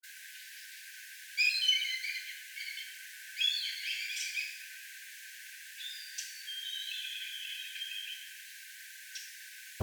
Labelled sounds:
Black Kite (Milvus migrans)
- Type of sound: begging call
- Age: juvenile
- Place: Cheboksary, gorod Cheboksary, Chuvashia, Russian Federation
- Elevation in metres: 170
- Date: 2016-08-07 10:00